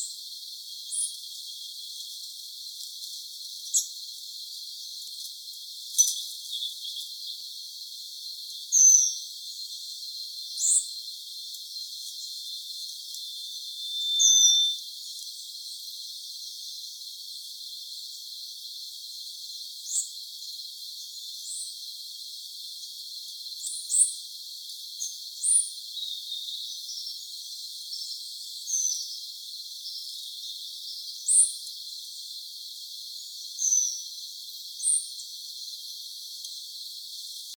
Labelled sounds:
Yellow-headed Brushfinch (Atlapetes flaviceps)
- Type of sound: call
- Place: Ibague (Clarita Botero), Colombia
- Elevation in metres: 1600
- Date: 2008-11-14 06:15